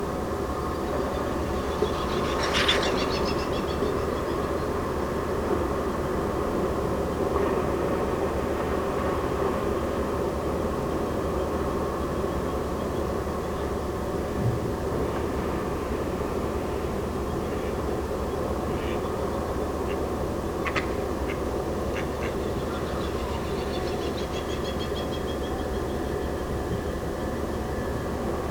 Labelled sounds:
Mallard (Anas platyrhynchos)
- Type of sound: nocturnal flight call
- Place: Premià de Mar, Spain
- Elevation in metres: 0
- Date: 2021-03-04 03:00